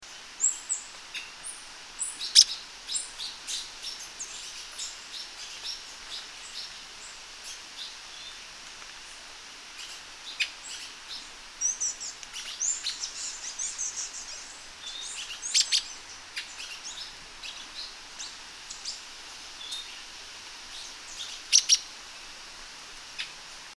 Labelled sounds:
Russet Antshrike (Thamnistes anabatinus)
- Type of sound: call
- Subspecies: saturatus
- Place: Estación Biológica Las Cruces, San Vito de Coto Brus, Puntarenas, Costa Rica
- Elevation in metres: 1300
- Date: 2011-02-08 08:00
- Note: calls from one of a pair of birds in response to playback